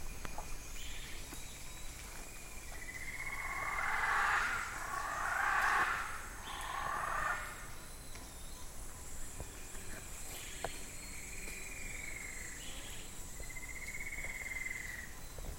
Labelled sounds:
Spot-backed Antwren (Herpsilochmus dorsimaculatus)
- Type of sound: song
- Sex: female, male
- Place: Estrada do Portão, Parque Nacional do Viruá, Caracaraí, Roraima, Brazil
- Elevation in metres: 90
- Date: 2015-07-14 10:00
- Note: in low stature woodland